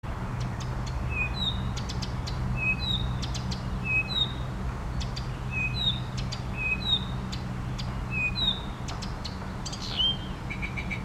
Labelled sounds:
Blyth's Reed Warbler (Acrocephalus dumetorum)
- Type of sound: song
- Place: Cheboksary, gorod Cheboksary, Республика Чувашская - Чувашия, Russian Federation
- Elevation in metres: 190
- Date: 2018-06-01 07:00